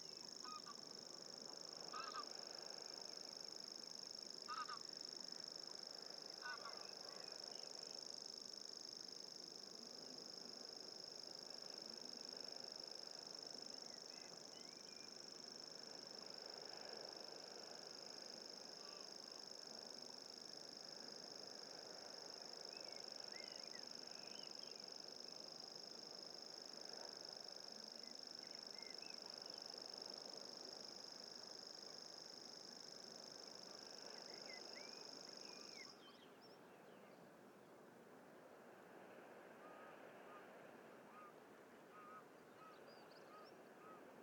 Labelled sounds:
Common Grasshopper Warbler (Locustella naevia)
- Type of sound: song